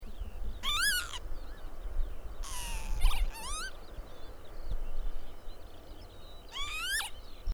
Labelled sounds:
Northern Lapwing (Vanellus vanellus)
- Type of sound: flight call
- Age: adult
- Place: Stonybreck, Shetland Islands, Scotland, United Kingdom
- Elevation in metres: 40
- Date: 2022-05-15 04:30
- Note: Flight calls from bird over breeding area